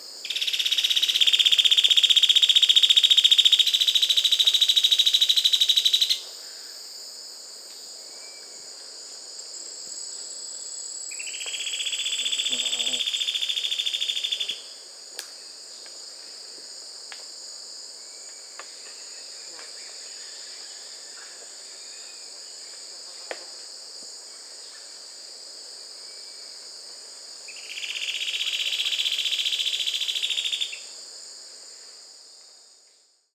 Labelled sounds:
Chestnut-belted Gnateater (Conopophaga aurita)
- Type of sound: song
- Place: Sucumbíos Province, Ecuador
- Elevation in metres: 240
- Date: 2022-01-19 09:00